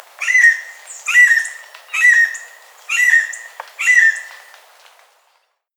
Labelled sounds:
Subtropical Cacique (Cacicus uropygialis)
- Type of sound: call
- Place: Cabanas San Isidro, Cosanga Valley, Ecuador
- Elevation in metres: 2000
- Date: 2017-09-15 11:00